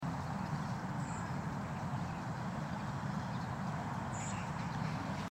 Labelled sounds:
Eyebrowed Thrush (Turdus obscurus)
- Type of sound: call, flight call
- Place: Olympic Park, Beijing, China
- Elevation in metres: 40
- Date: 2022-09-22 06:30
- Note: Sony A10 + omni mics